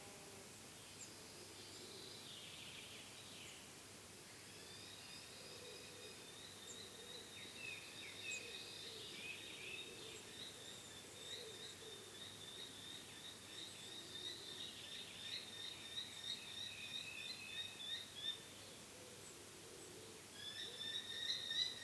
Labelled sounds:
Merlin (Falco columbarius)
- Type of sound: begging call